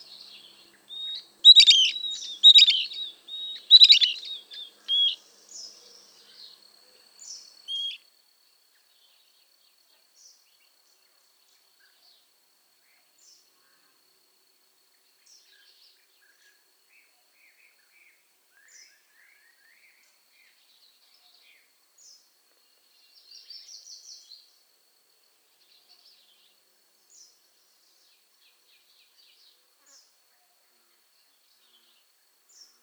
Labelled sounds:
Northern Beardless Tyrannulet (Camptostoma imberbe)
- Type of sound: call